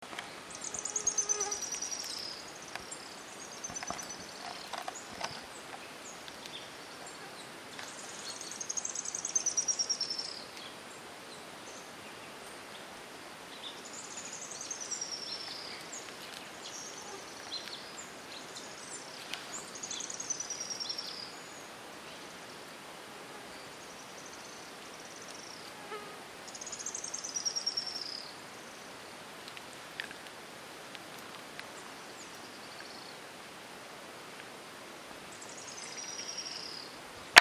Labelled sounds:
Araucaria Tit-Spinetail (Leptasthenura setaria)
- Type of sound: song
- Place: Palma Sola, Santa Catarina, Brazil
- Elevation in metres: 850
- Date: 2013-09-11 16:00